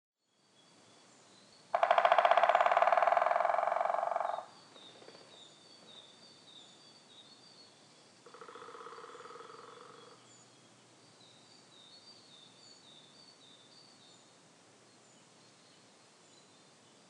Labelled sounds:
White-backed Woodpecker (Dendrocopos leucotos)
- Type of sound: drumming
- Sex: female, male
- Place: undisclosed, Sweden
- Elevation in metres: 50
- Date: 2014-03-04 07:50
- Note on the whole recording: Pair answering to each others drums while being some 30m from each other. The loud drum is the male. Female was a bit further away but was also drumming at much lower volume (whereas she would also drum at louder volume at other instances). The woodpecker that can be heard flying at a few instances (e.g. right after first drum), as well as tapping, is a Great Spotted. Same pair of White-backs as on XC168705, XC168707, XC168708, XC168710, & XC168715. Birds are part of a reintroduction project